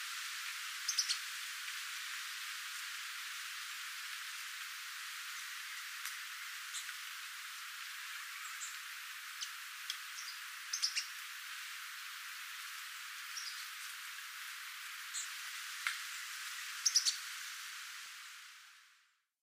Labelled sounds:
Bay-ringed Tyrannulet (Phylloscartes sylviolus)
- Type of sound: call
- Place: Parque Estadual Intervales, SP, Brazil
- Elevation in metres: 800
- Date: 2016-09-13 10:00